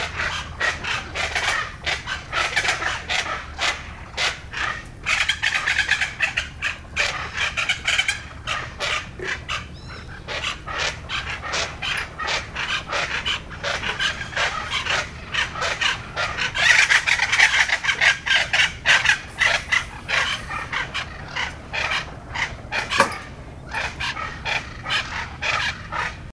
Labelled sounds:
Plain Chachalaca (Ortalis vetula)
- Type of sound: call